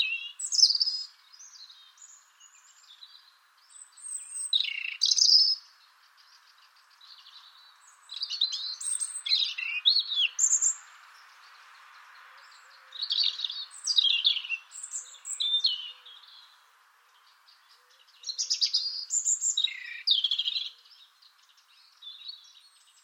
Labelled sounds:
European Robin (Erithacus rubecula)
- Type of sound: song